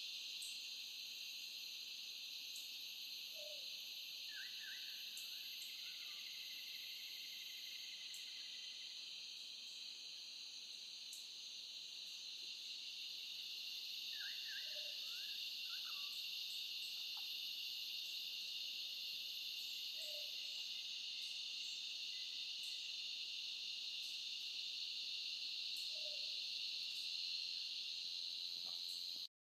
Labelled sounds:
Black Bittern (Ixobrychus flavicollis)
- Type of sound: call